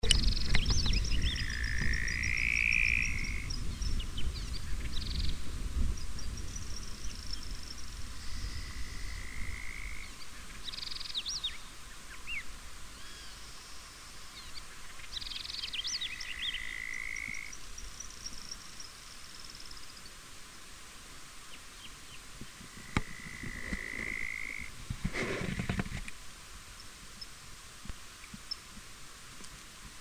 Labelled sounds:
Stripe-headed Antpitta (Grallaria andicolus)
- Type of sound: song
- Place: Provincia de San Pablo, Cajamarca, Peru
- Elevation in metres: 4000
- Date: 2016-12-06 08:00